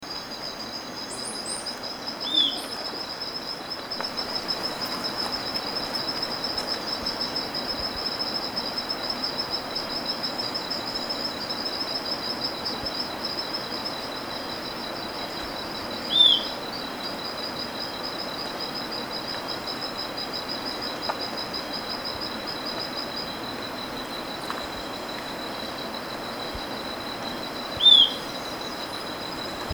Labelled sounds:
Ochre-breasted Antpitta (Grallaricula flavirostris)
- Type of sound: song
- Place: RNA Las Tangaras, Choco, Colombia
- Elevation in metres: 750
- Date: 2016-07-19 07:00